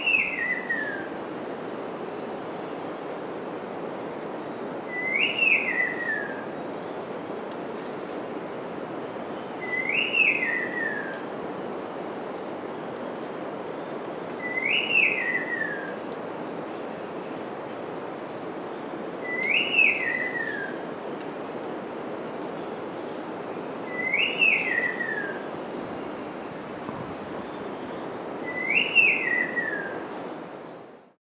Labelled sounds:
Slate-colored Grosbeak (Saltator grossus)
- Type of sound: song